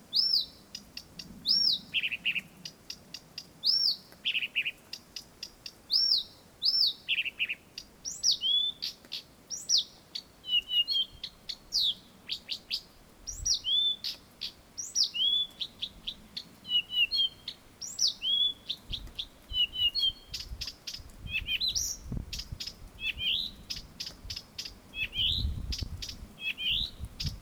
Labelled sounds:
Blyth's Reed Warbler (Acrocephalus dumetorum)
- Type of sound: song